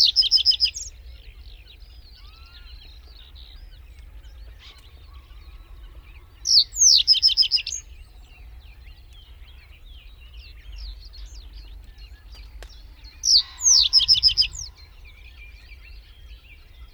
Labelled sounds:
Common Reed Bunting (Emberiza schoeniclus)
- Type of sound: song